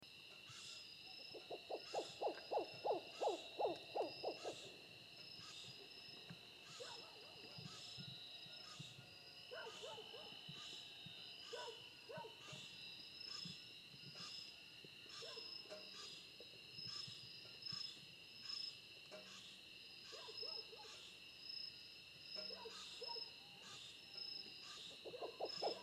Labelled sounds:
Mottled Owl (Strix virgata)
- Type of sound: song
- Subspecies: squamulata
- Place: Panuco Road, Sinaloa, Mexico
- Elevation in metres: 600
- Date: 2019-04-19 05:33